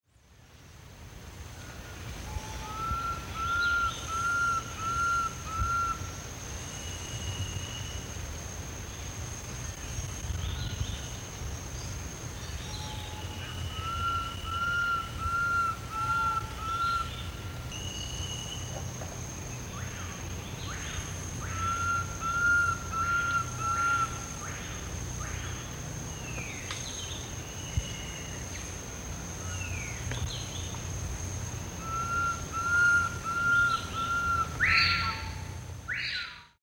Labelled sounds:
Fasciated Antshrike (Cymbilaimus lineatus)
- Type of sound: song
- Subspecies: intermedius
- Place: Serra dos Carajás, Pará, Brazil
- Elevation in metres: 400
- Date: 2002-02-01 08:00